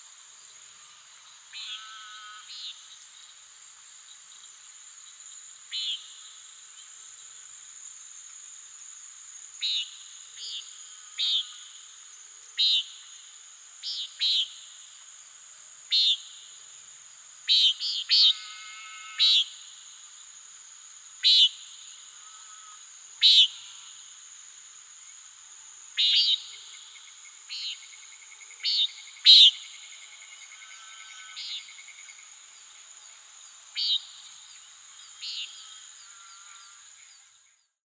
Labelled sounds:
Common Nighthawk (Chordeiles minor)
- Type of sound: flight call